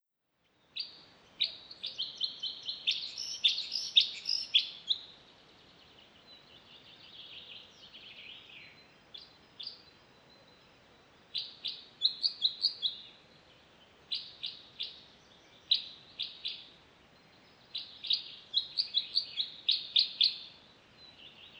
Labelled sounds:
Red Crossbill (Loxia curvirostra)
- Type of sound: flight call, song
- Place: Överrödå, Umeå, Västerbottens län, Sweden
- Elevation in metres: 280
- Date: 2021-06-09 04:00